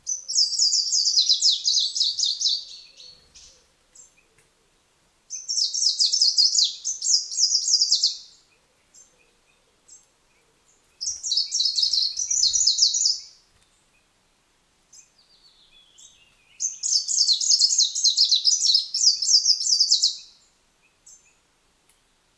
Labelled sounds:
Greenish Warbler (Phylloscopus trochiloides)
- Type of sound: song